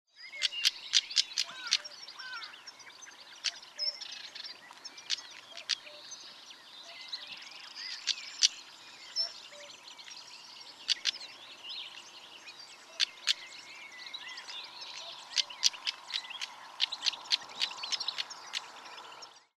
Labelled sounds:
European Stonechat (Saxicola rubicola)
- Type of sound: call
- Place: São Lourenço, Setúbal, Setúbal, Portugal
- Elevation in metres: 320
- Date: 2018-05-02 18:00